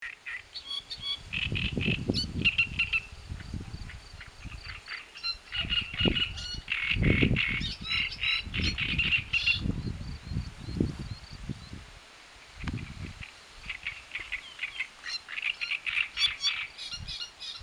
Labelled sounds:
Great Reed Warbler (Acrocephalus arundinaceus)
- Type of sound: song
- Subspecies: arundinaceus
- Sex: male
- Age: adult
- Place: Toky, Pidvolochys'kyi district, Ternopil's'ka oblast, Ukraine
- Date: 2020-06-07 20:37